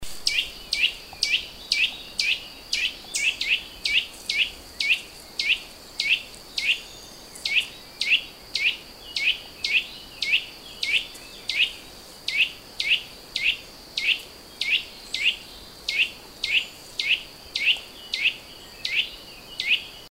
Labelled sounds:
Eurasian Nuthatch (Sitta europaea)
- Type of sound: call
- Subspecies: caesia
- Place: Domaine du Rey, Lignairolles, France
- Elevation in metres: 300
- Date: 2011-05-09